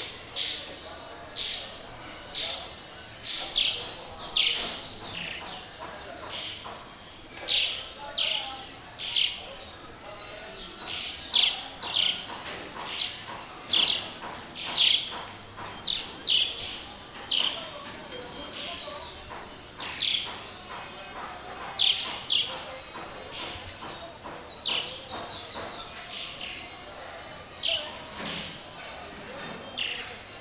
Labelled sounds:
Grey-breasted Martin (Progne chalybea)
- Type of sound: song